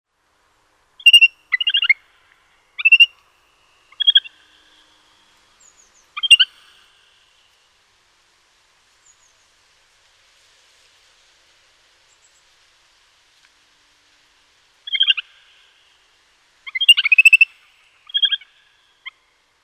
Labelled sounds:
Little Grebe (Tachybaptus ruficollis)
- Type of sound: alarm call
- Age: juvenile
- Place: Gdańsk, Gdańsk, Pomeranian Voivodeship, Poland
- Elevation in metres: 0
- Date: 2014-10-04 16:00
- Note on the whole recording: Probably young bird